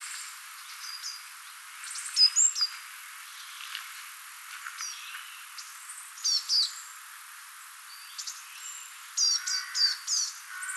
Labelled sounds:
Coal Tit (Periparus ater)
- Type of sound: call
- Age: juvenile
- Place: Augsburg, Siebentischwald, east of past Behringer Hof, Germany
- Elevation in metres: 500
- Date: 2014-08-02 09:00